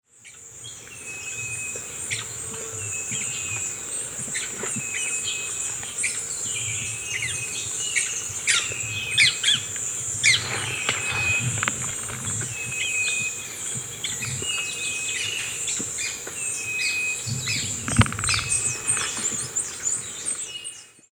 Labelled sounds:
Red-rumped Woodpecker (Veniliornis kirkii)
- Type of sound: call
- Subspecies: cecilii
- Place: Pichincha: Río Silanche N Simón Bolívar, Ecuador
- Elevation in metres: 480
- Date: 1997-02-13 10:15